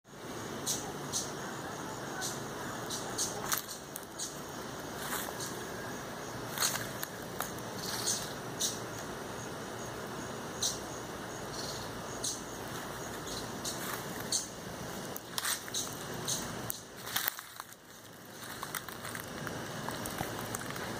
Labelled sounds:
Spot-winged Antbird (Myrmelastes leucostigma)
- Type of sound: call
- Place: Tefé, Amazonas, Brazil
- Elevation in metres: 60
- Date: 2016-09-26 18:00